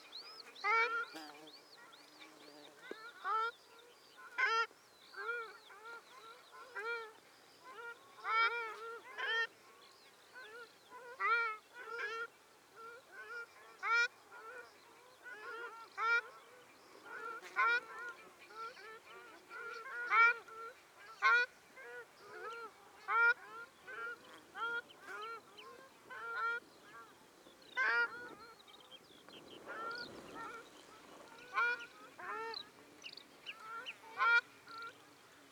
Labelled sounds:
Ruddy Shelduck (Tadorna ferruginea)